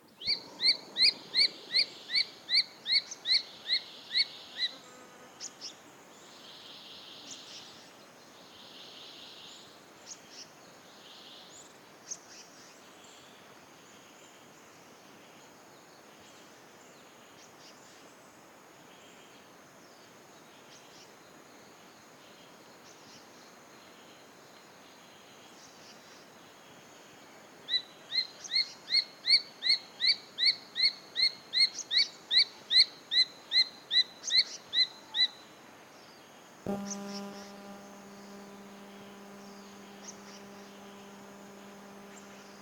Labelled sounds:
Variable Goshawk (Accipiter hiogaster)
- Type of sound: call
- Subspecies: sylvestris
- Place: Mausambi - near Maurole, Kabupaten Ende, Nusa Tenggara Timur, Indonesia
- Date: 1998-09-03
- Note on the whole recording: Some treatments maintain "Tenggara Goshawk" as monotypic species based on size. (more genetic, vocal and morphological research required). [p.174, Birds of the Indonesian archipelago]